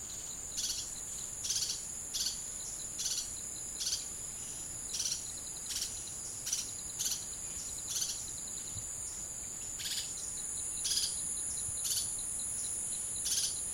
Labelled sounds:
Chestnut-backed Antbird (Poliocrania exsul)
- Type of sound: call